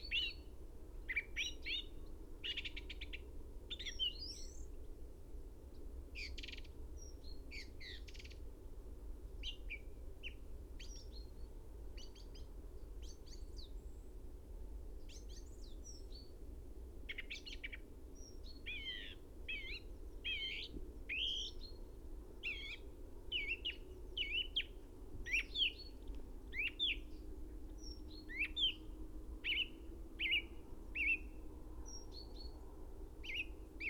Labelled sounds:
Song Thrush (Turdus philomelos)
- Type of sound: song